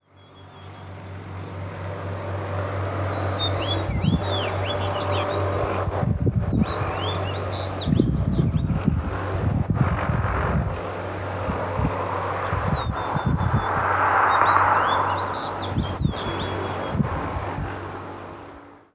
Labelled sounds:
Red Fox Sparrow (Passerella iliaca)
- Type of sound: song
- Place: Nome, Nome Census Area, Alaska, United States
- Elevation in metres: 20
- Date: 2023-06-03 14:04